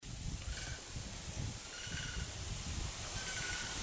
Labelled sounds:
Sunbittern (Eurypyga helias)
- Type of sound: call
- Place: Arauca, Arauca, Colombia
- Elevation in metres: 100
- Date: 2014-02-16 08:30